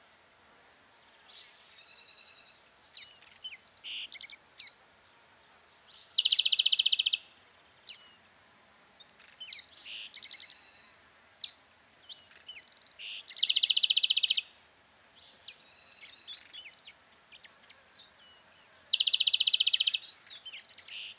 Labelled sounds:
Rufous-winged Sparrow (Peucaea carpalis)
- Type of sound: song